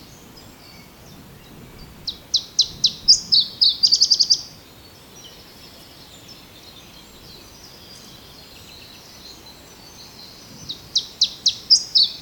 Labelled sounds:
Iberian Chiffchaff (Phylloscopus ibericus)
- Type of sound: song